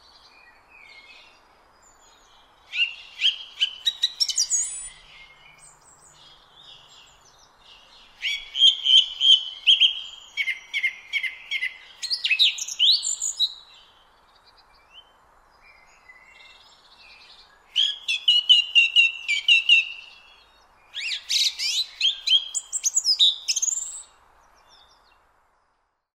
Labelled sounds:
Song Thrush (Turdus philomelos)
- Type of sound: Song